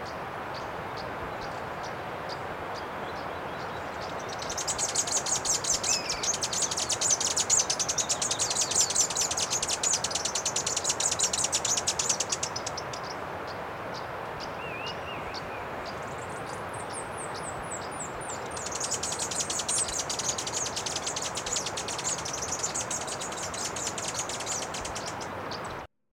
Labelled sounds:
Piura Hemispingus (Sphenopsis piurae)
- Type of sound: song